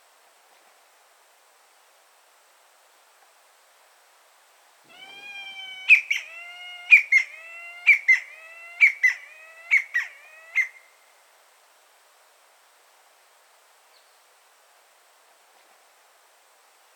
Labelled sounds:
Great Rufous Woodcreeper (Xiphocolaptes major)
- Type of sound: song
- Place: Laguna Kaukaya, Cordillera, Santa Cruz Department, Bolivia
- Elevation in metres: 950
- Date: 2022-05-22 15:26